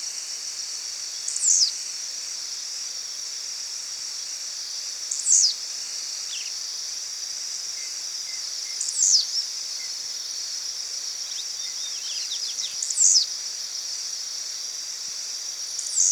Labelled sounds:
Blue-black Grassquit (Volatinia jacarina)
- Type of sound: song
- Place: Rio da Graúna, Parati, Rio de Janeiro, Brazil
- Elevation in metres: 5
- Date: 1997-03-25 17:40